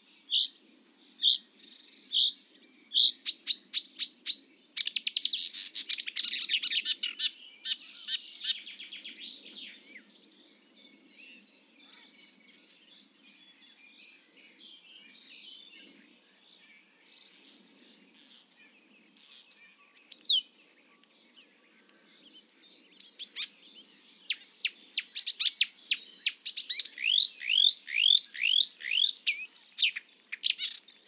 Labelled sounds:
Marsh Warbler (Acrocephalus palustris)
- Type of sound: song